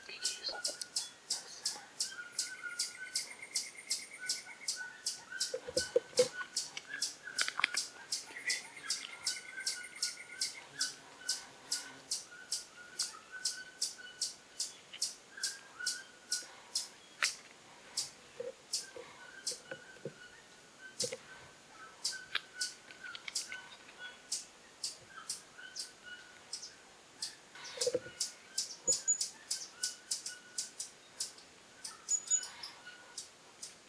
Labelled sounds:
Fork-tailed Woodnymph (Thalurania furcata)
- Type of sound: call